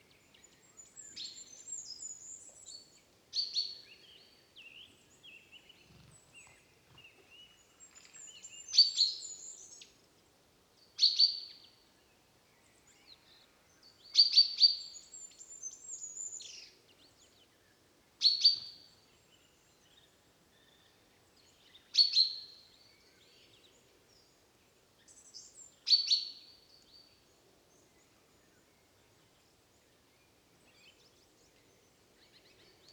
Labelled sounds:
Common Chaffinch (Fringilla coelebs)
- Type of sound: call